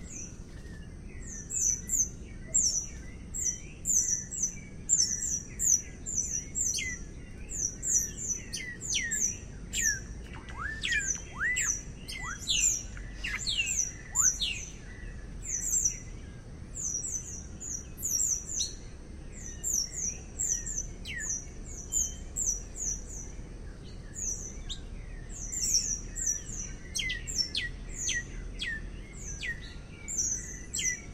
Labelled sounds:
Melodious Blackbird (Dives dives)